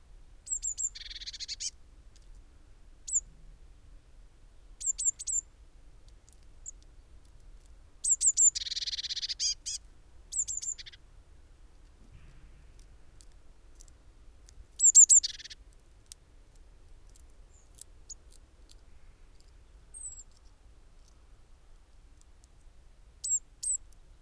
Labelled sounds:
Eurasian Blue Tit (Cyanistes caeruleus)
- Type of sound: call